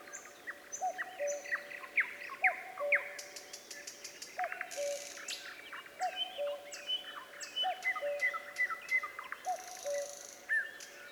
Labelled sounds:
Thrush Nightingale (Luscinia luscinia)
- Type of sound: song